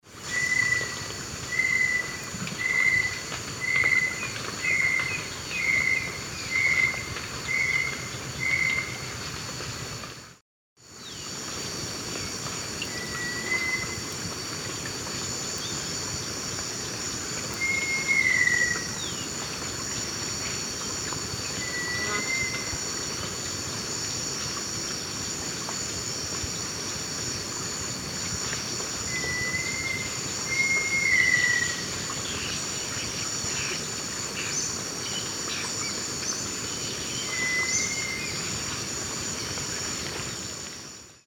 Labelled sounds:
Little Tinamou (Crypturellus soui)
- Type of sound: duet
- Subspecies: nigriceps
- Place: Napo: 1 km S Puerto Napo, Ecuador
- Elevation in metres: 440
- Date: 1990-12-14